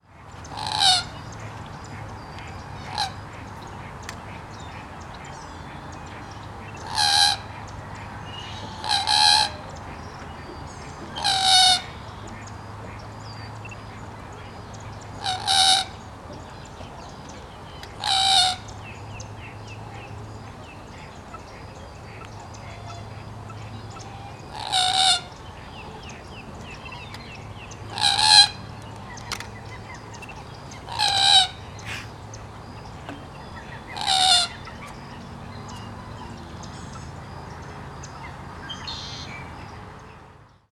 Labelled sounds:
Common Gallinule (Gallinula galeata)
- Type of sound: call
- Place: Green Cay Nature Center & Wetlands (near Boynton Beach), Palm Beach County, Florida, United States
- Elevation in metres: 10
- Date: 2013-02-04 10:03